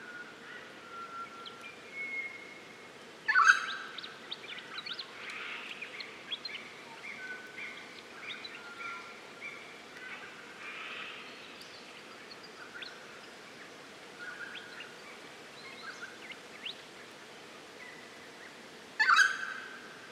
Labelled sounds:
Noisy Friarbird (Philemon corniculatus)